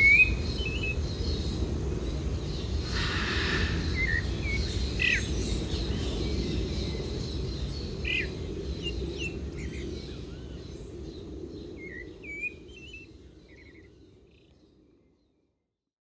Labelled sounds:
Rufous-bellied Thrush (Turdus rufiventris)
- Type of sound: song